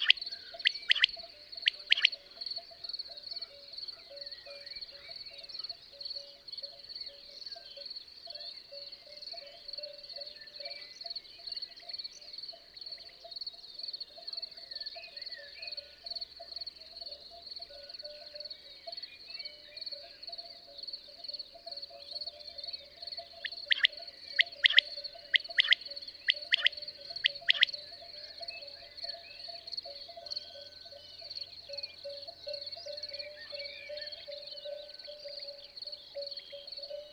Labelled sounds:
Common Quail (Coturnix coturnix)
- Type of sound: song